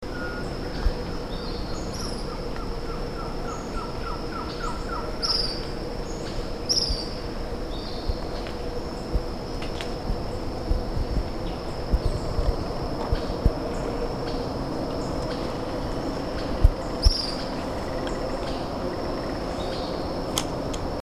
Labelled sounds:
Tropical Kingbird (Tyrannus melancholicus)
- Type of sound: song
- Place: Parauapebas, Para, Brazil
- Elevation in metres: 440
- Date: 2011-08-27 10:30